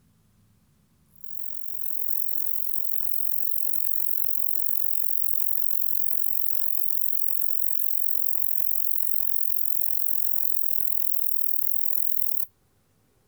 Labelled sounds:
Roesel’s Bush-cricket (Roeseliana roeselii)
- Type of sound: calling song
- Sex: male
- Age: adult
- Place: Epen, Volmolen, Netherlands
- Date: 1993-07-14
- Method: studio recording
- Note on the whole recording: mic-att, h.pass, 1m bakje z. lamp, avond, 30cm, 20,7°C, setting:3